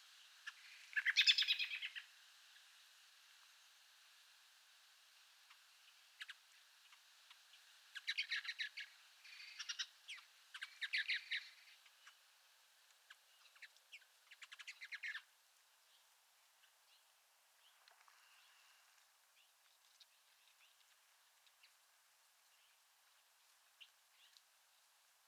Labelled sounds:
Western Bluebird (Sialia mexicana)
- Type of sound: call